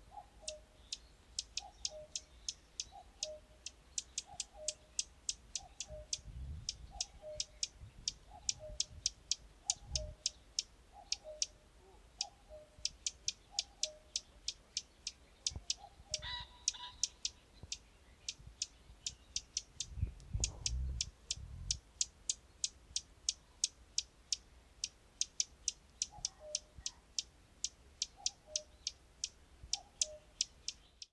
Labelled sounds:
Dusky Warbler (Phylloscopus fuscatus)
- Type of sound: call